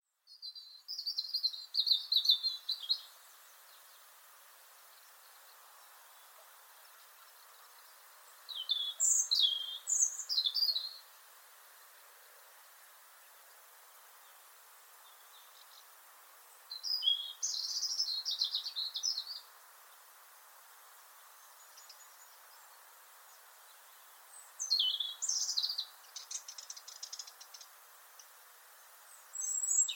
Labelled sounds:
European Robin (Erithacus rubecula)
- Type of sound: song
- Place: Pinhal da Gelfa (near Vila Praia de Âncora), Caminha, Viana do Castelo, Portugal
- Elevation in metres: 10
- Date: 2021-04-09 11:04